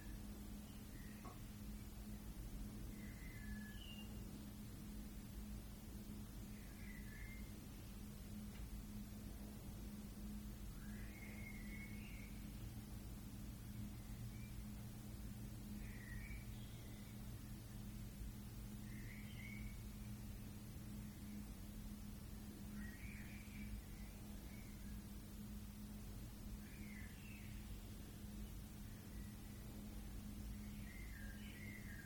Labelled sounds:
Common Blackbird (Turdus merula)
- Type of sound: song